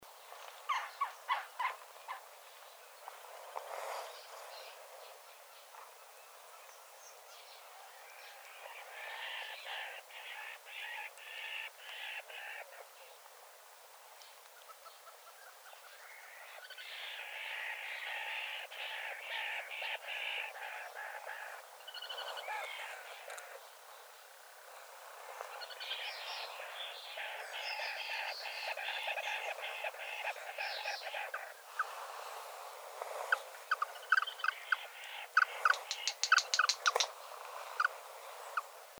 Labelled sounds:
Black Rail (Laterallus jamaicensis)
- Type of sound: alarm call, call, song
- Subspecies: tuerosi
- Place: Mirador area N Ondores, Lago Junin, Junin dept., Peru
- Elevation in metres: 4050
- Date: 2010-05-28 06:30
- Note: Response to playback of North American birds, these growls were given by an unseen bird, ID assumed, but not confirmed. Note what sounds like a song phrase at 21 sec! Bullrush marsh along shore of lake